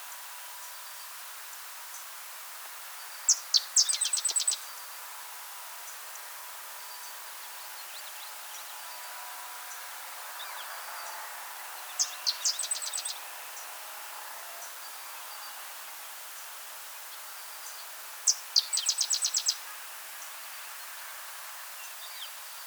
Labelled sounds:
Grass Wren (Cistothorus platensis)
- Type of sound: song